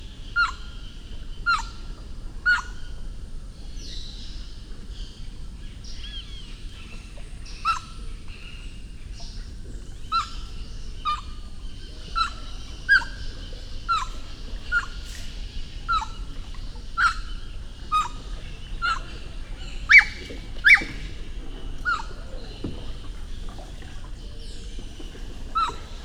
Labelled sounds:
White-throated Magpie-Jay (Calocitta formosa)
- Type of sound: call
- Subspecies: azurea
- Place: El Castaño, Mapastepec, Chiapas, Mexico
- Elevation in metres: 10
- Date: 2018-10-07 11:30